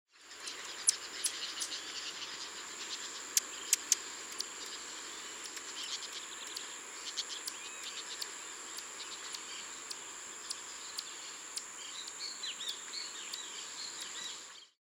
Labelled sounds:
Veraguan Mango (Anthracothorax veraguensis)
- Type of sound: call
- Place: Las Lajas, Panama
- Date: 2015-02-27 16:00